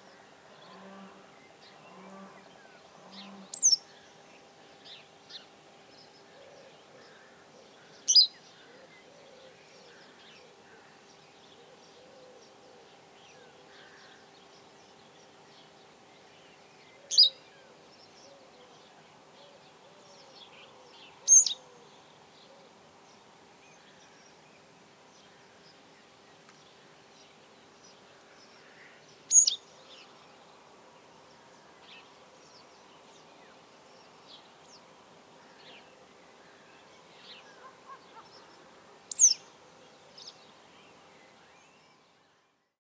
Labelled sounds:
Western Yellow Wagtail (Motacilla flava)
- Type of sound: call